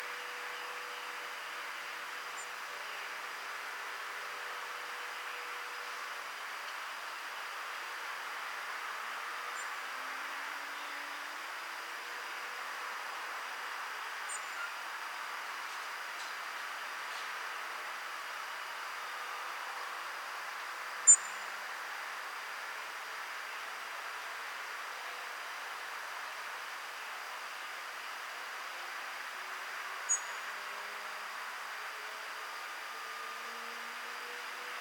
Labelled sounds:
European Robin (Erithacus rubecula)
- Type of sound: nocturnal flight call
- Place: Plaça Vila VNG - Catalunya, Spain
- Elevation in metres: 20
- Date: 2021-09-28 05:19